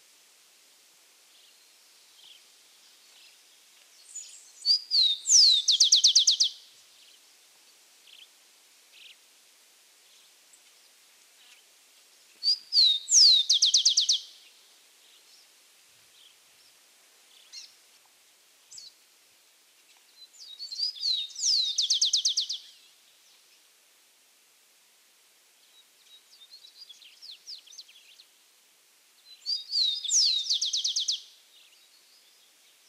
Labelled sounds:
Rufous-collared Sparrow (Zonotrichia capensis)
- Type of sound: song